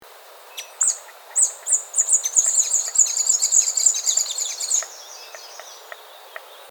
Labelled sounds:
Scrub Tanager (Stilpnia vitriolina)
- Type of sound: song
- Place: El 18, Valle del Cauca, Colombia
- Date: 2008-07-17 07:00